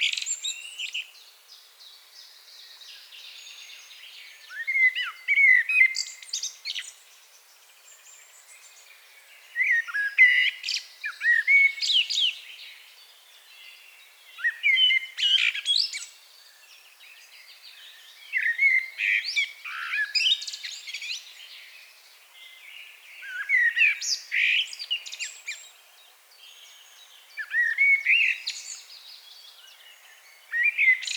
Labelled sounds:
Common Blackbird (Turdus merula)
- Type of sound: song